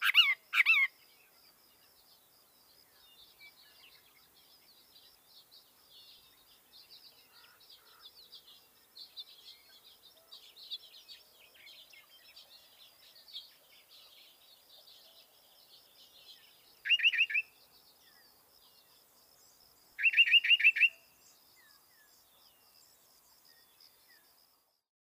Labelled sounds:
Northern Mockingbird (Mimus polyglottos)
- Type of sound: song